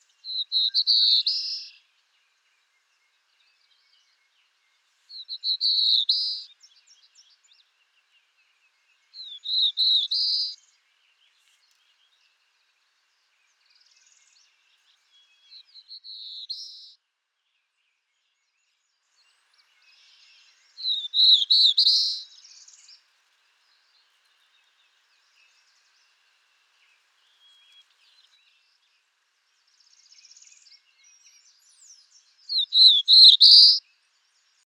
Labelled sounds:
Black-throated Blue Warbler (Setophaga caerulescens)
- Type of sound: song